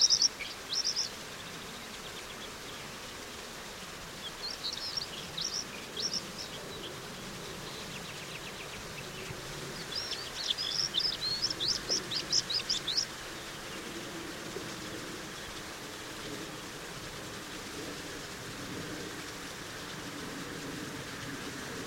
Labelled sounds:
European Stonechat (Saxicola rubicola)
- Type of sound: song